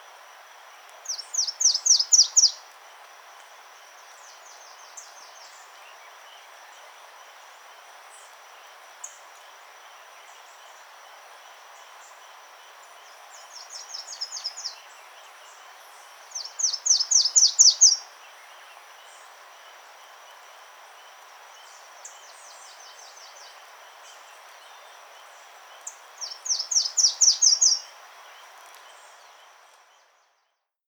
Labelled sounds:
Slate-throated Whitestart (Myioborus miniatus)
- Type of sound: song
- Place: RNA Arrierito Anqioqueño, Anorí, Antioquia, Colombia
- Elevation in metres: 1600
- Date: 2020-03-08 16:00